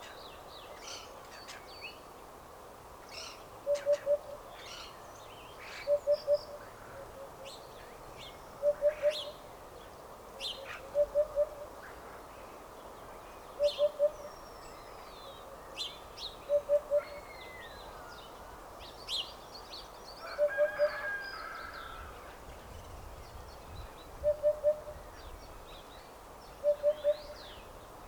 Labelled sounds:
Eurasian Hoopoe (Upupa epops)
- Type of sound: song